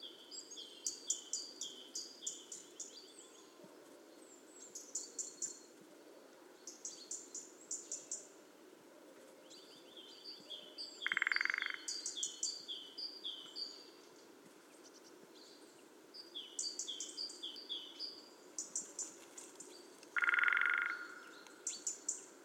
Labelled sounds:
Great Spotted Woodpecker (Dendrocopos major)
- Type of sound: drumming